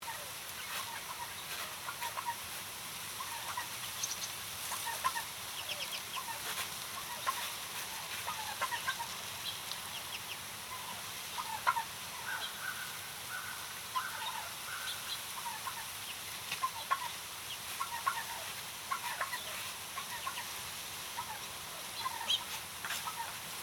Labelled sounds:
Wild Turkey (Meleagris gallopavo)
- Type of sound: call
- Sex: male
- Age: adult
- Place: Tama (near Burlington), Des Moines, Iowa, United States
- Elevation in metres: 220
- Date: 2021-01-01 15:30
- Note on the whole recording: A group of 4 males that regularly visit our bird feeders, about 5m away